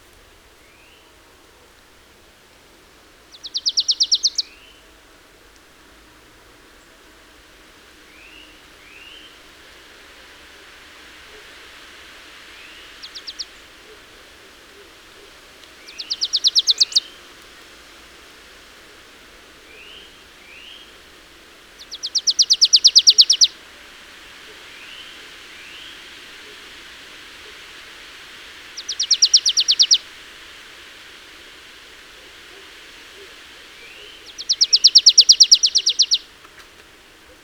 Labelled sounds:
Marsh Tit (Poecile palustris)
- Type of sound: song